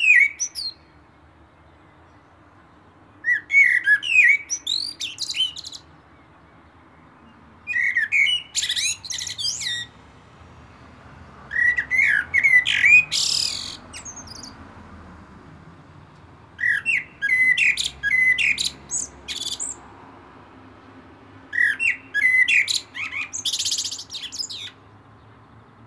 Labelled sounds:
Common Blackbird (Turdus merula)
- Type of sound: song